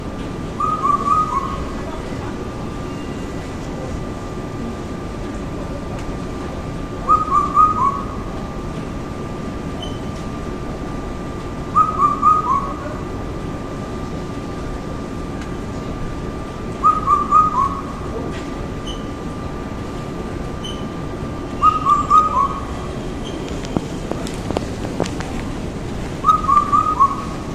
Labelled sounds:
Indian Cuckoo (Cuculus micropterus)
- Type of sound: song
- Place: Xi'an, Shannxi, China
- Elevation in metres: 420
- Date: 2022-06-01 22:30
- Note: No major modifications, just turn up the volume. Found in the school, the vegetation is an artificial garden, and the bird is in the canopy of a deciduous broad-leaved tree.The weather is sunny, the sky is completely dark, there is no sunshine